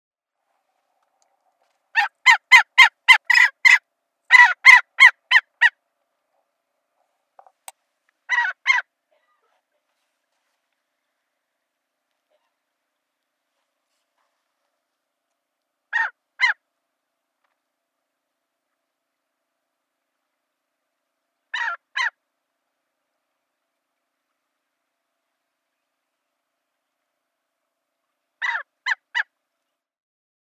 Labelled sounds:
Crab-plover (Dromas ardeola)
- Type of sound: call
- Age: juvenile
- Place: Barr al Hikman, Oman
- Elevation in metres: 0
- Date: 2014-12-05 20:00
- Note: Two juveniles calling to each other from a nursery. Birds were caught and had leg-cramp